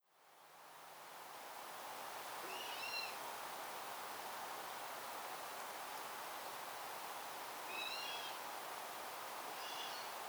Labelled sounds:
Water Rail (Rallus aquaticus)
- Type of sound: call
- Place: Peetrimõisa, Viljandi Parish, Viljandi maakond, Estonia
- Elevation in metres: 40
- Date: 2020-12-31 09:00
- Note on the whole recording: Faint slow squeal. NR HPF